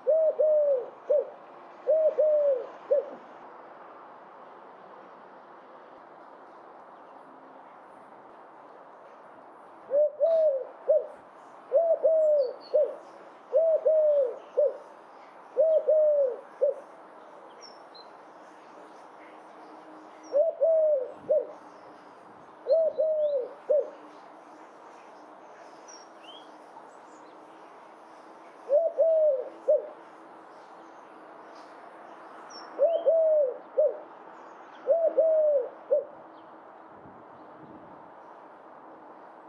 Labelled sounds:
Eurasian Collared Dove (Streptopelia decaocto)